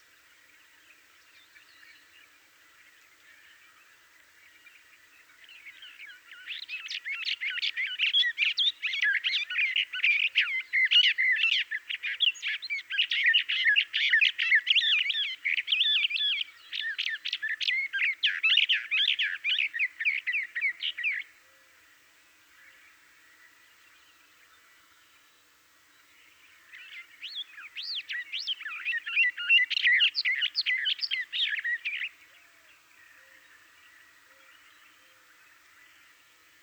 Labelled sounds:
Bendire's Thrasher (Toxostoma bendirei)
- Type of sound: song